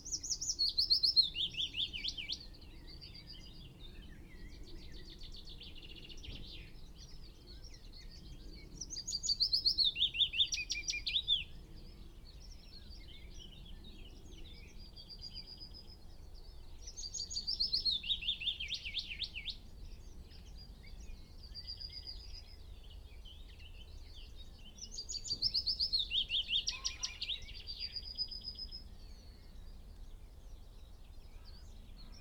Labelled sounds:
Willow Warbler (Phylloscopus trochilus)
- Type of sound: song